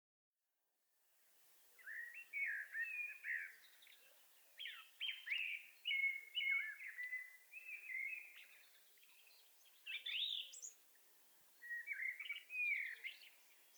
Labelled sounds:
Common Blackbird (Turdus merula)
- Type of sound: song
- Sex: male
- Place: Helgøya, Ringsaker, Hedmark, Norway
- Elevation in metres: 280
- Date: 2016-04-17 15:45